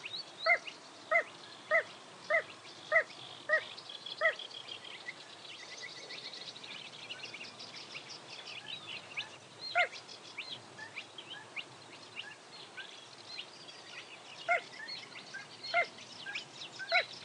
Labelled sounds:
Little Crake (Zapornia parva)
- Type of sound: song